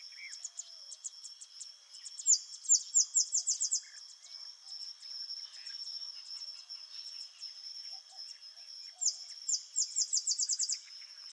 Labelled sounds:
Rufous-winged Sparrow (Peucaea carpalis)
- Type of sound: song